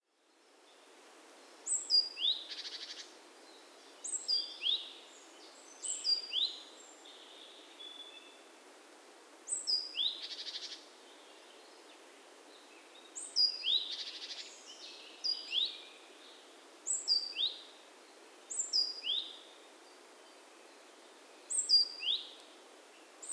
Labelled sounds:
Great Tit (Parus major)
- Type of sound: call, song
- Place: ROD Browarnik (near Tychy), Tychy, śląskie, Poland
- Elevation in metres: 260
- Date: 2020-05-15 19:20
- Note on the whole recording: Deciduous forest, high pass dilter 300 Hz 48 dB, ZOOM H1n